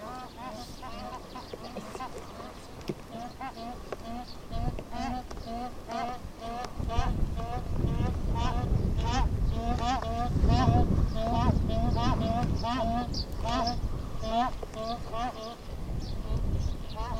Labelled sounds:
Bar-headed Goose (Anser indicus)
- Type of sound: flight call
- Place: Hustai Nuruu National Park, Mongolia
- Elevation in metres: 1400
- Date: 2018-06-03 08:30
- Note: Pair in flight at Tuul R